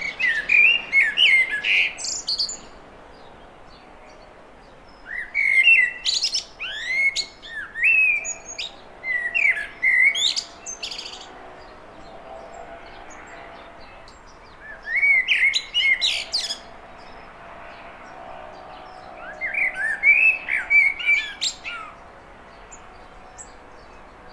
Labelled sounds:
Common Blackbird (Turdus merula)
- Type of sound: song